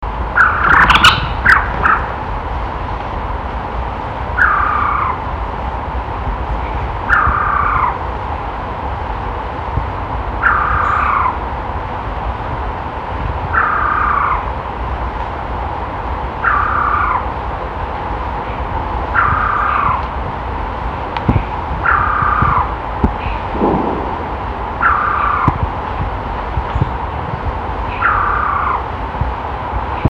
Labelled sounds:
Black-throated Trogon (Trogon rufus)
- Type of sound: alarm call
- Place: ReBio Tinguá - Petrópolis - RJ, Brazil
- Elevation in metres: 1100
- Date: 2006-05-27 11:10